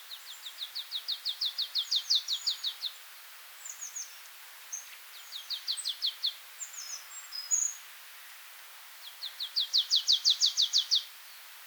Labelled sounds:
Marsh Tit (Poecile palustris)
- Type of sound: song
- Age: adult
- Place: Pitzling, Lechstau, near Landsberg am Lech, Oberbayern, Bayern, Germany
- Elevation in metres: 600
- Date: 2022-01-18 11:24
- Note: A mild full moon day. The Marsh Tits are very lively, sing rattling strophes. Cut of a longer recording, XC700015